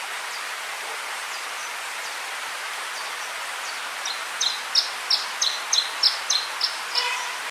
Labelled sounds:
Canary Islands Chiffchaff (Phylloscopus canariensis)
- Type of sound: song
- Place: Taganana, Santa Cruz de Tenerife, Canarias, Spain
- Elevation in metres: 100
- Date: 2022-12-03 17:30